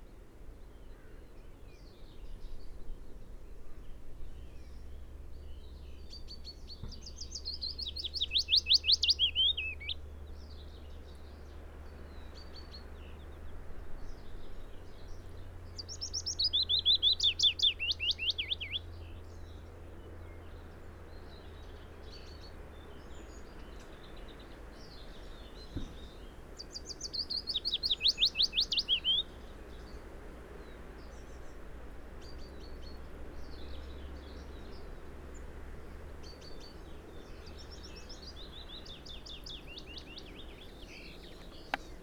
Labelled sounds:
Willow Warbler (Phylloscopus trochilus)
- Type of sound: song